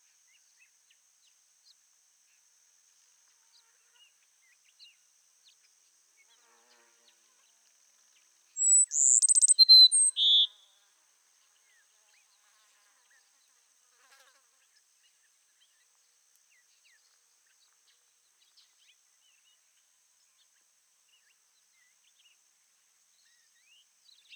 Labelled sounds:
Cassin's Sparrow (Peucaea cassinii)
- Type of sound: song